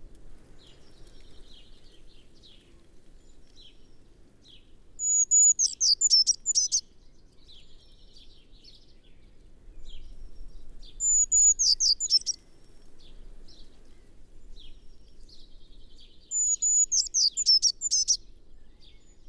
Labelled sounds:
Eurasian Blue Tit (Cyanistes caeruleus)